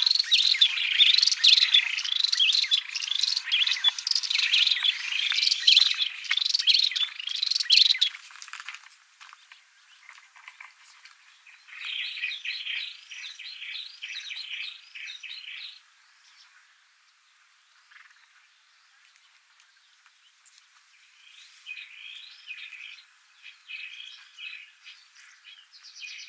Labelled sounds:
Hunter's Cisticola (Cisticola hunteri)
- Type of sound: song